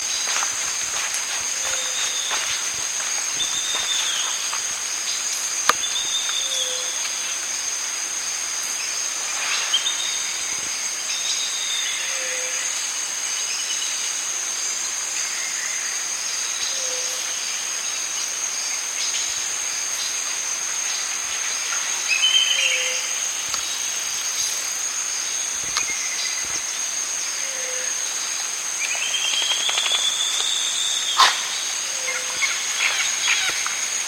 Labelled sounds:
Rufous Crab Hawk (Buteogallus aequinoctialis)
- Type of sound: song
- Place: Matoury, La Levée, French Guiana
- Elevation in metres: 10
- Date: 2017-03-22 17:30